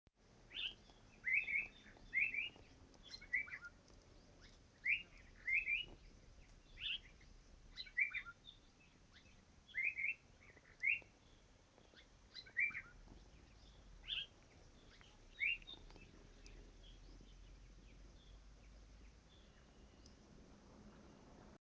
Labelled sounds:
Yellow-browed Bulbul (Acritillas indica)
- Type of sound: call
- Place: BHOR ROAD, Warandha Ghat, India
- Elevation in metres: 800
- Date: 2017-01-29 16:00
- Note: I did not sight the birds. The call was being responded to by another individual with similar call